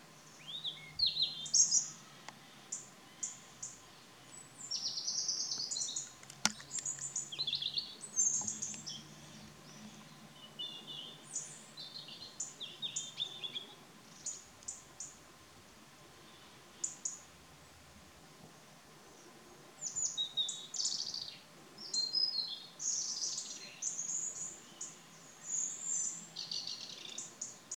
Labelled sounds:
European Robin (Erithacus rubecula)
- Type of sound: song